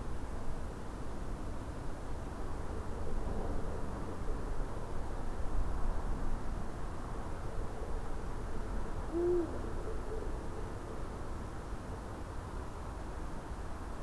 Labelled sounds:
Eurasian Eagle-Owl (Bubo bubo)
- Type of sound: song